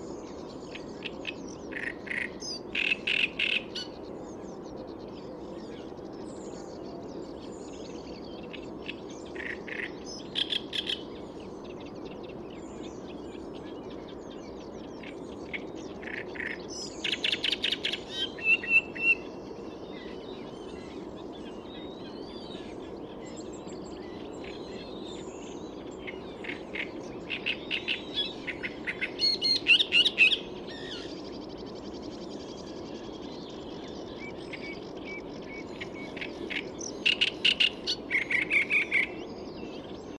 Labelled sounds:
Great Reed Warbler (Acrocephalus arundinaceus)
- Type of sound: song